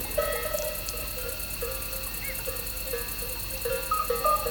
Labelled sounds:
Little Bittern (Ixobrychus minutus)
- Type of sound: nocturnal flight call
- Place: Sare, Pyrénées-Atlantiques, Nouvelle-Aquitaine, France
- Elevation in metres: 440
- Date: 2021-09-02 01:23